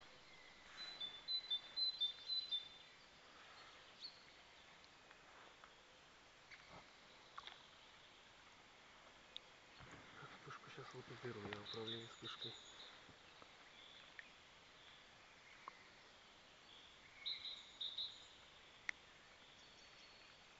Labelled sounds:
Great Tit (Parus major)
- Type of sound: song
- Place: Gornomariyskiy rayon, Mari El Republic, Russian Federation
- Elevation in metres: 80
- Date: 2013-04-27 06:30